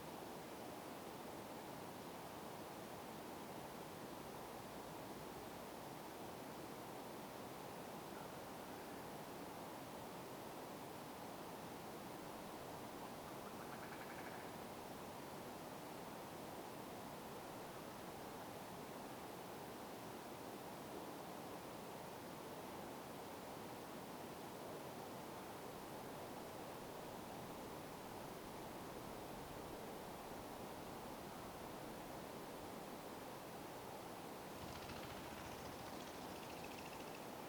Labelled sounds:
Willow Ptarmigan (Lagopus lagopus)
- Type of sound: song